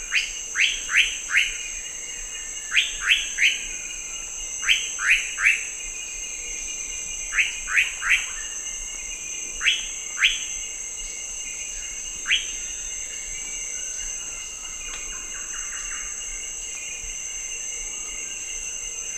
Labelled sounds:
Finsch's Rufous Thrush (Stizorhina finschi)
- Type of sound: call